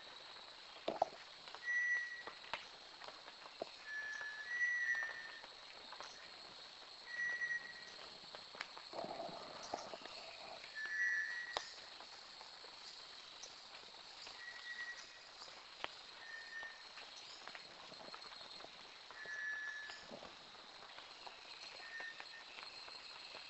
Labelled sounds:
Cinereous Tinamou (Crypturellus cinereus)
- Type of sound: song